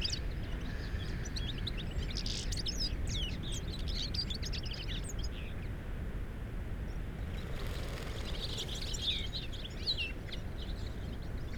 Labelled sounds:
European Goldfinch (Carduelis carduelis)